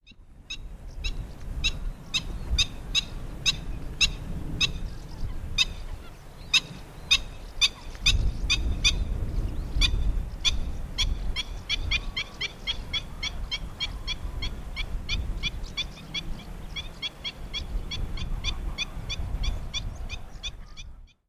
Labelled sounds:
Black-winged Stilt (Himantopus himantopus)
- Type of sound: alarm call
- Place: Aerdt, Rijnwaarden, Gelderland, Netherlands
- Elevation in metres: 10
- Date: 2016-07-13 20:00
- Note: Bird calling during fouraging and flying. Came close overhead but wasn't disturbed by our prescence